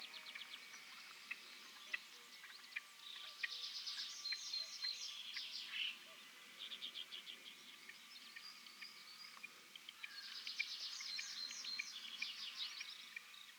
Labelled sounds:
Rock Partridge (Alectoris graeca)
- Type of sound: subsong
- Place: Arrondissement de Thonon-les-Bains (near Vacheresse), Haute-Savoie, Auvergne-Rhône-Alpes, France
- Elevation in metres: 1700
- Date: 2022-06-06 07:00